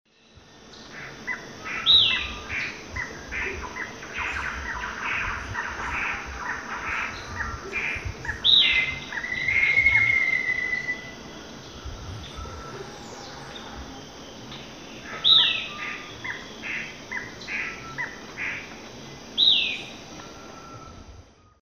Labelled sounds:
Euler's Flycatcher (Lathrotriccus euleri)
- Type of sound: song
- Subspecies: bolivianus
- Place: Napo: Archidona, Ecuador
- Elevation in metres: 600
- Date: 1999-08-06